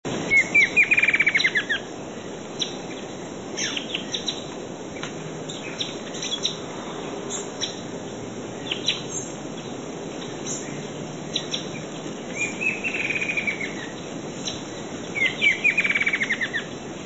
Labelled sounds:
Rufous-margined Antwren (Herpsilochmus rufimarginatus)
- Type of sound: song
- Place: Boraceia Biological Station, SP state, Brazil
- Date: 1997-09-05
- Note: Three songs